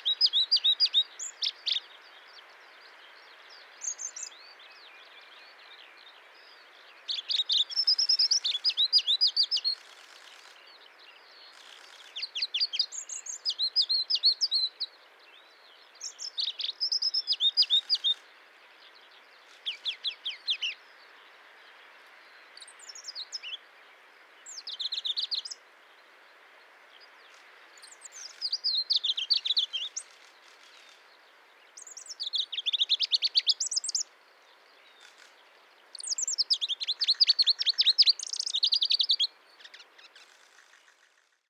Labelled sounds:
Pallas's Leaf Warbler (Phylloscopus proregulus)
- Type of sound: song